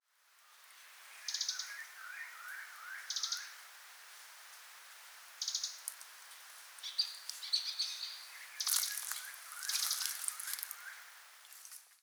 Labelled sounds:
Sapphire Flycatcher (Ficedula sapphira)
- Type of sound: call
- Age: adult
- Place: Tambon Pong Nam Ron, Amphoe Fang, Chang Wat Chiang Mai, Thailand
- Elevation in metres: 1600
- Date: 2021-12-24 15:00